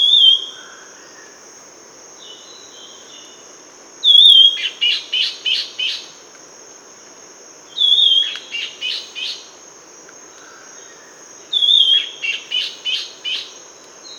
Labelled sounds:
Bornean Black-capped Babbler (Pellorneum capistratoides)